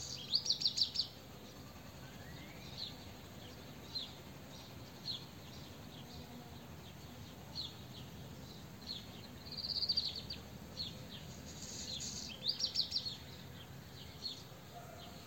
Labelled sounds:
Black Redstart (Phoenicurus ochruros)
- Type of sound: song